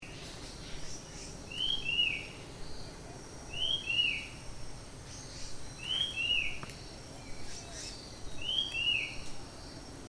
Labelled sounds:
Black-naped Monarch (Hypothymis azurea)
- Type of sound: song
- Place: Protection forest, forest interior, 6 point count, Laos university demostration forest, Vientiane Prefecture, Laos
- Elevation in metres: 240
- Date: 2018-11-09 07:00